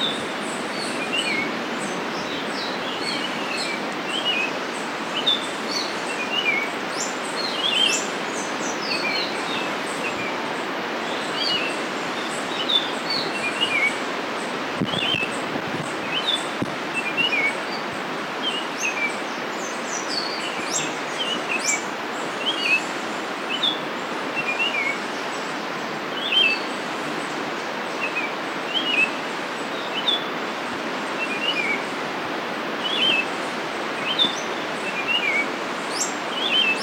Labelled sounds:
Buff-throated Saltator (Saltator maximus)
- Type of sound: song